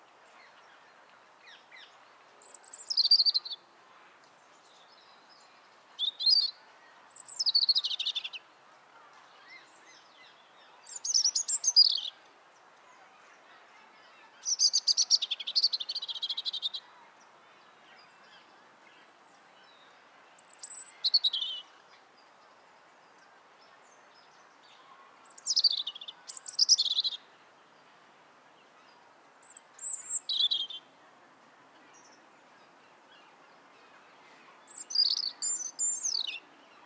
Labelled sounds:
European Robin (Erithacus rubecula)
- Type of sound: song
- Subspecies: rubecula
- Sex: male
- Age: adult
- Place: Garden of the botanical school (near Paris), Arrondissement de Paris, Île-de-France, France
- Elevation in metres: 40
- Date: 2019-12-04 15:00
- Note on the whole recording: Autumn song of a European Robin singing from within a shrub in a public park. Sequence cut rather abruptly when two crows decided to perch in the shrub. Background noise: human activity, exotic animal sounds from the nearby zoo Distance: <2m Equipment: Tascam DR-100mkIII + Sennheiser ME66/K6 + Rycote Super Softie Edits: -6dB at 2200Hz